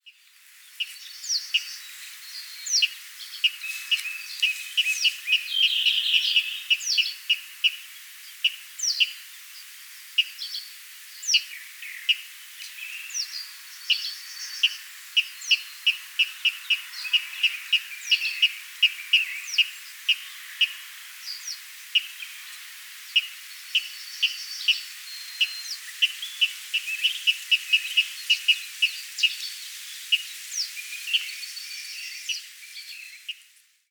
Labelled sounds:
Water Rail (Rallus aquaticus)
- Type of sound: song
- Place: Hammervatnet, Levanger, Nord-Trøndelag, Norway
- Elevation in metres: 30
- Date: 2015-06-07 20:30